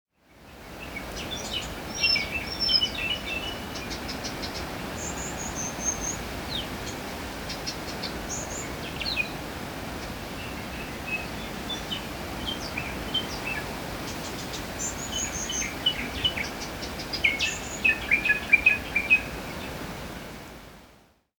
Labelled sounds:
Scrubtit (Acanthornis magna)
- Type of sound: song
- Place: Southwest, Huon Valley Council, Tasmania, Australia
- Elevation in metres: 850
- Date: 2020-11-17 10:30
- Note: Poor recording of a bird singing with Crescent Honeyeater overlapping